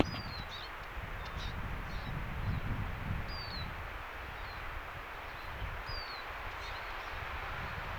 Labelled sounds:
Eurasian Siskin (Spinus spinus)
- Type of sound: call
- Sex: male
- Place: Śnieżka, Karpacz, jeleniogórski, Dolnośląskie, Poland
- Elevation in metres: 1000
- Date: 2020-06-30 11:53
- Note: Comments: None. Recording modifications: No edits. Recorded using Olympus LS-P1. Habitat (inc. vegetation and level): Coniferous forest on a mountain. Bird in the upper part of a spruce. Behaviour: Bird jumping among branches. Sex (with ID cues): Male, as per Collins Bird Guide. Bright yellow and clear black wings. Weather and other conditions: Sunny and windy morning. Comments on other birds: None